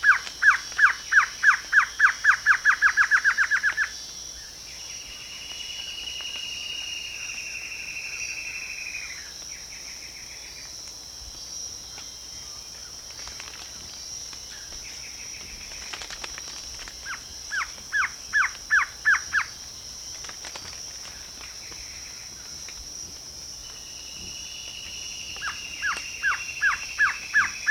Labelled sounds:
Glossy Antshrike (Sakesphorus luctuosus)
- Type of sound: song